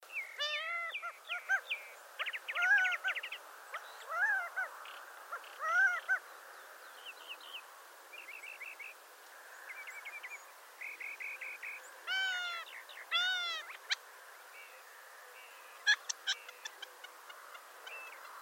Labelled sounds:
Gambel's Quail (Callipepla gambelii)
- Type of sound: call
- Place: "Thrasher Corner", Baseline/Salome junction, Maricopa County, Arizona, United States
- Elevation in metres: 280
- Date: 2015-03-20 16:30